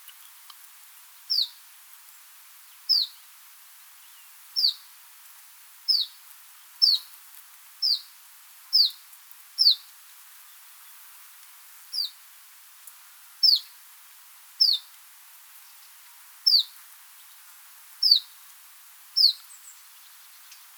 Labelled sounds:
Iberian Chiffchaff (Phylloscopus ibericus)
- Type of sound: call
- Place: Ervedal, Avis, Portalegre, Portugal
- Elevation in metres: 200
- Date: 2023-10-21 14:30